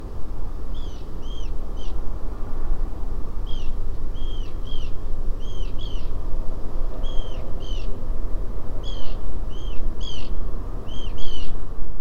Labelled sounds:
Arctic Tern (Sterna paradisaea)
- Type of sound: flight call
- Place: Rosslare Harbour, Wexford, County Wexford, Ireland
- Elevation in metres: 20
- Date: 2022-08-15 00:30